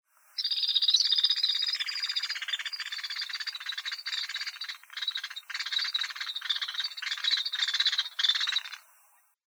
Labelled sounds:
Bogota Rail (Rallus semiplumbeus)
- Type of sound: Song
- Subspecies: semiplumbeus
- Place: Humedal de La Conejera (Bogota), Cundinamarca, Colombia
- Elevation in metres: 2600
- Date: 1999-08-20